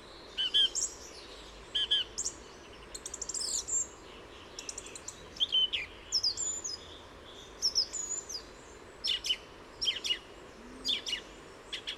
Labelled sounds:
Song Thrush (Turdus philomelos)
- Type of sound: Song at dusk